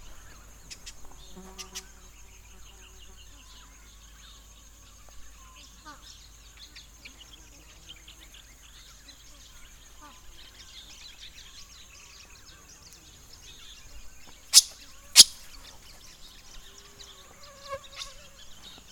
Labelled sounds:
Red-winged Parrot (Aprosmictus erythropterus)
- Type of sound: call